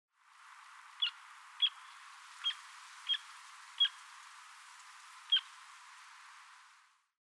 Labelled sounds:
Semipalmated Plover (Charadrius semipalmatus)
- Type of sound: call
- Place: Biolab Road, Canaveral National Seashore, Brevard County, Florida, United States
- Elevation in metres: 0
- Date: 2013-09-10 09:38